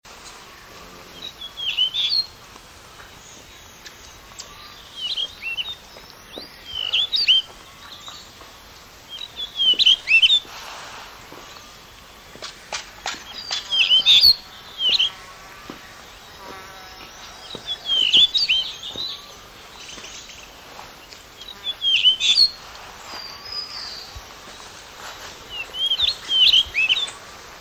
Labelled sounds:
Chestnut-bellied Rock Thrush (Monticola rufiventris)
- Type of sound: song
- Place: Near Gairibas, Singalila National Park, India., India
- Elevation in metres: 2700
- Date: 2003-04-19 10:30